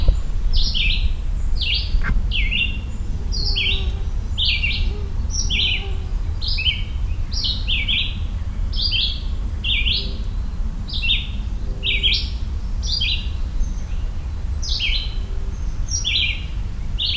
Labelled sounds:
Red-eyed Vireo (Vireo olivaceus)
- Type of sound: song
- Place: Michigan, St. Clair County, United States
- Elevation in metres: 250
- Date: 2008-07-17